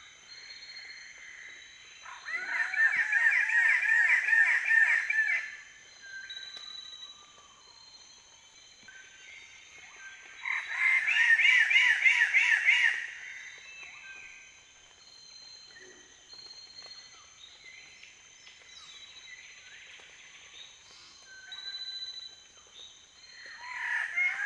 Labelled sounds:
Standardwing (Semioptera wallacii)
- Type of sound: song